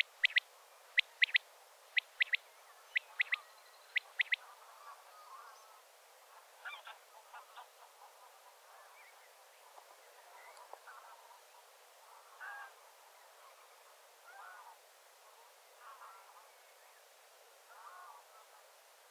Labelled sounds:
Common Quail (Coturnix coturnix)
- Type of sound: song